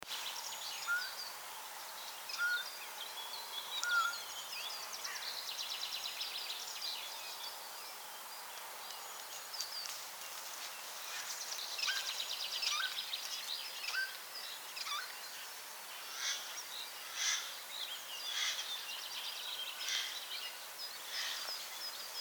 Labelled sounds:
Eurasian Jay (Garrulus glandarius)
- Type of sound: call, imitation
- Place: Polana Harcerza (near Poznań), Poznań, Wielkopolskie, Poland
- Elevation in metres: 80
- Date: 2022-04-24 06:30
- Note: Is that Northern Pygmy-Owl mimicry?